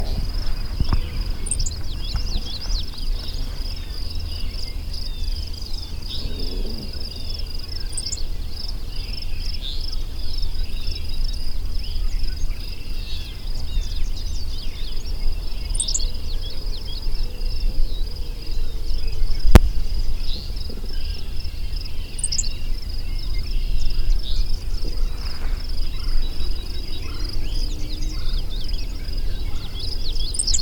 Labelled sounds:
Henslow's Sparrow (Centronyx henslowii)
- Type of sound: song
- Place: Michigan, Waterloo SRA, United States
- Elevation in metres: 250
- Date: 2008-06-13 10:00